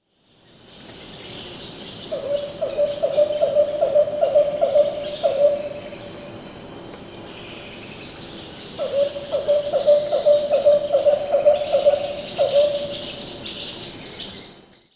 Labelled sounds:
Golden-whiskered Barbet (Psilopogon chrysopogon)
- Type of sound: song
- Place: Kubah National Park, near Kuching, Sarawak, Malaysia
- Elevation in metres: 300
- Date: 2011-10-13 09:00